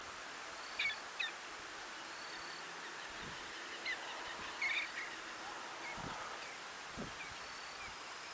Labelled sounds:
Stilt Sandpiper (Calidris himantopus)
- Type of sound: call, flight call
- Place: Doutor Pedrinho, Doutor Pedrinho, Santa Catarina, Brazil
- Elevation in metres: 500
- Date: 2016-10-29 17:40